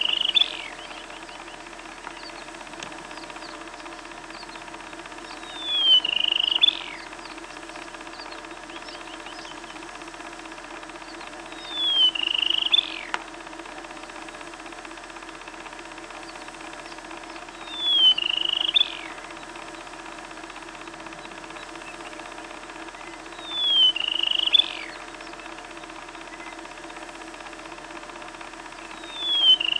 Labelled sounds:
African Rock Pipit (Anthus crenatus)